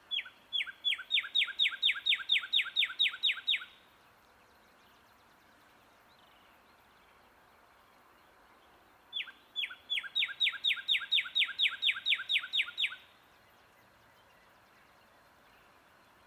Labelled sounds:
Northern Cardinal (Cardinalis cardinalis)